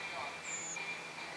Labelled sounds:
Redwing (Turdus iliacus)
- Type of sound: flight call, nocturnal flight call
- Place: Lège-Cap-Ferret, Gironde, Nouvelle-Aquitaine, France
- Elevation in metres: 10
- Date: 2019-10-22 04:00